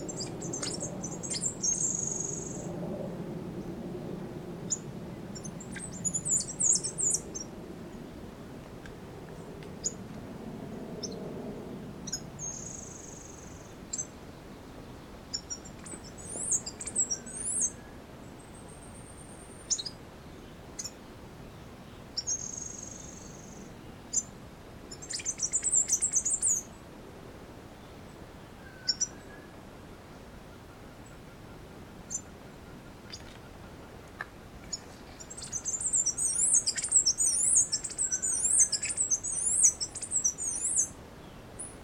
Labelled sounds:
Blue-capped Tanager (Sporathraupis cyanocephala)
- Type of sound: song